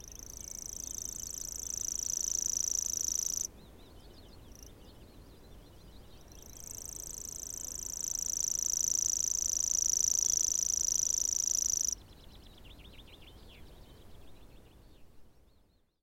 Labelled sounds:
Common Grasshopper Warbler (Locustella naevia)
- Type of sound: song